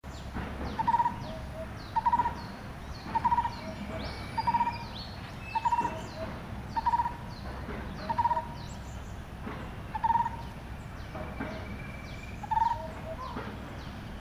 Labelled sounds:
Lineated Barbet (Psilopogon lineatus)
- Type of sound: call
- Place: ตำบล บางม่วง, อำเภอ ตะกั่วป่า, พังงา, Thailand
- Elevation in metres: 10
- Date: 2019-02-22 13:32
- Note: Polysyllabic call